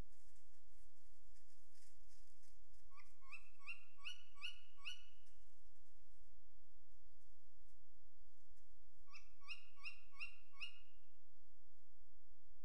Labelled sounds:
Tawny Owl (Strix aluco)
- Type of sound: call